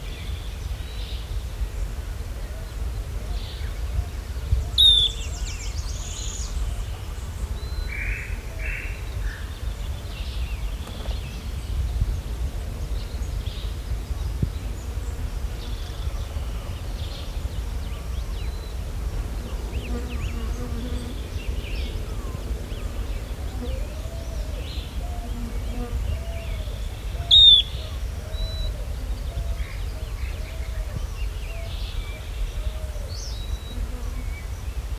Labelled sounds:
Rufous Casiornis (Casiornis rufus)
- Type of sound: call